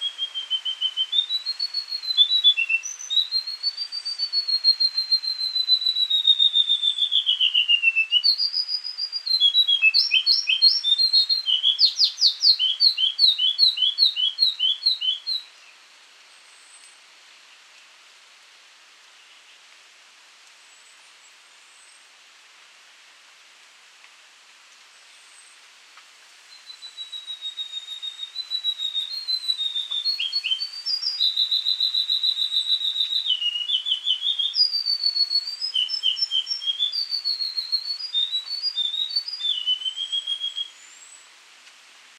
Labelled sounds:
White-browed Shortwing (Brachypteryx montana)
- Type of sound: song